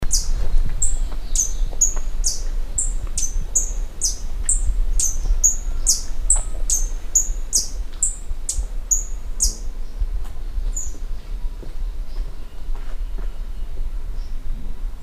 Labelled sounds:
Lazuline Sabrewing (Campylopterus falcatus)
- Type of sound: call
- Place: RNA Hormiguero de Torcoroma, Ocaña, Norte de Santander, Colombia
- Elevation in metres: 1660
- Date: 2007-06-20 06:00
- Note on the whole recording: response to XC13950; scored for the harsh trills